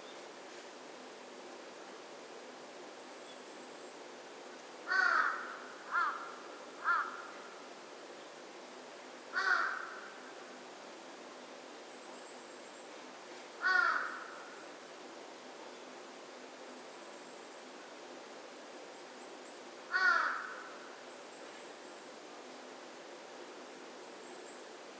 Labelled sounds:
Large-billed Crow (Corvus macrorhynchos)